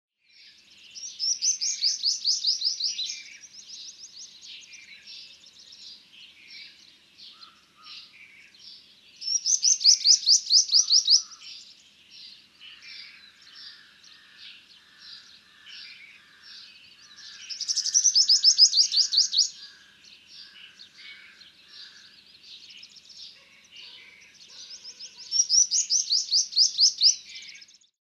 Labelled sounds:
Purple Sunbird (Cinnyris asiaticus)
- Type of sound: song
- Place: Mohan area, Corbett NP buffer zone, Uttarakhand, India
- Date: 2019-04-09 05:45